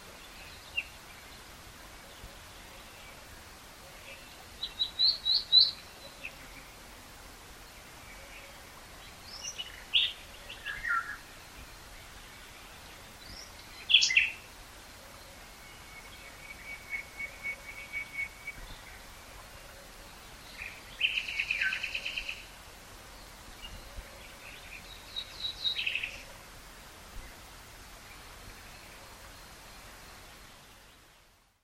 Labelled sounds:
Common Nightingale (Luscinia megarhynchos)
- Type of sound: song